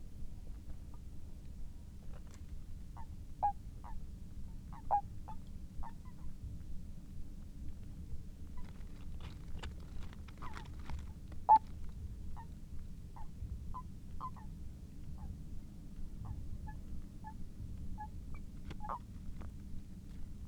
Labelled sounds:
Common Toad (Bufo bufo)
- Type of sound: advertisement call